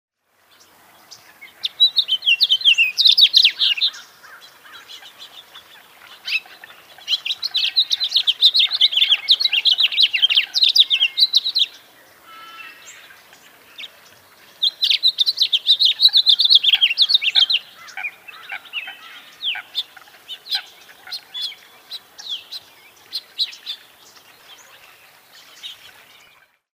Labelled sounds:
House Finch (Haemorhous mexicanus)
- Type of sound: call, song
- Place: Otay Lakes, San Diego Co., California, United States
- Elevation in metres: 140
- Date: 2013-02-19 07:56